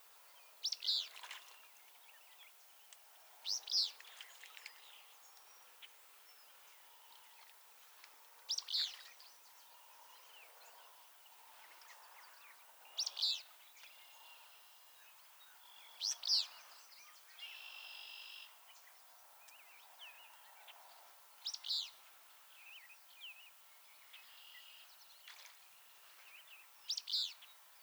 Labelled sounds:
Willow Flycatcher (Empidonax traillii)
- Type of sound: song
- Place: Hillman Marsh Conservation Area, Essex County, Ontario, Canada
- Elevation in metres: 180
- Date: 2023-05-18 08:30